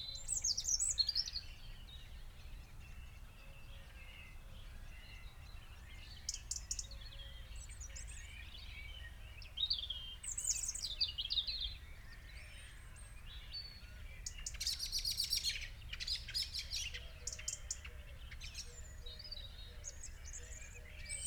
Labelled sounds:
European Robin (Erithacus rubecula)